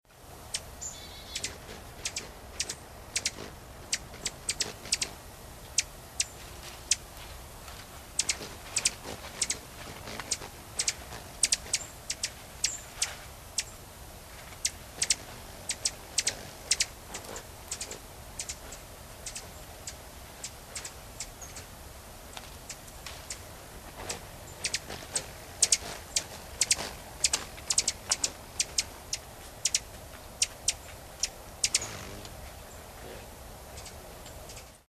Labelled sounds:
Rufous Hummingbird (Selasphorus rufus)
- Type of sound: call
- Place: Elkins Park, PA, United States
- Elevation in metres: 60
- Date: 2013-01-23 07:30
- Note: banded imm female